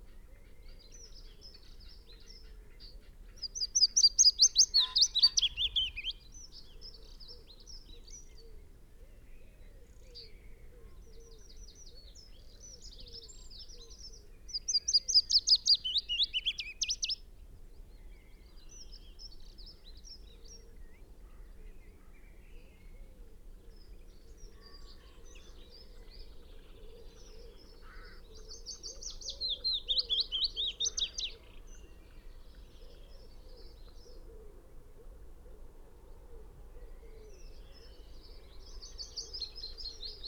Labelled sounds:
Willow Warbler (Phylloscopus trochilus)
- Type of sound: song